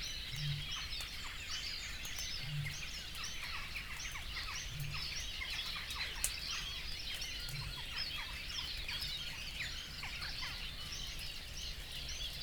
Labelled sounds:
Eurasian Bittern (Botaurus stellaris)
- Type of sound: song